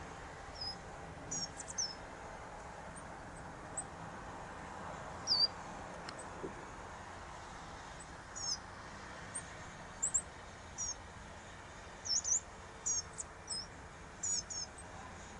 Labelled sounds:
Coal Tit (Periparus ater)
- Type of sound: call, flight call
- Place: Hochfläche östlich Hochdorf an der Enz bei Ludwigsburg, Baden-Württemberg, Germany
- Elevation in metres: 340
- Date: 2017-08-28 11:30
- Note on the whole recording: Group of 14 birds migrating west after resting in spruce tree